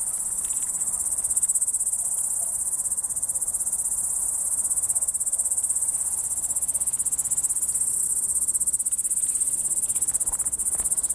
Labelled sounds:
Upland Green Bush-cricket (Tettigonia cantans)
- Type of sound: calling song
- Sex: male
- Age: adult
- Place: Cheboksary, Gorod Cheboksary, Chuvashia, Russian Federation
- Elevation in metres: 150
- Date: 2023-08-13 20:30